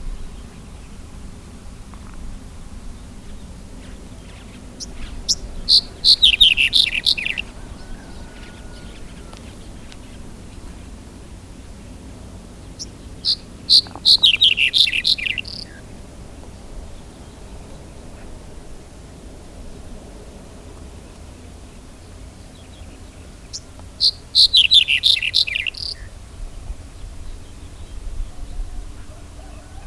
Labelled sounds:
Red-headed Bunting (Emberiza bruniceps)
- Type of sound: song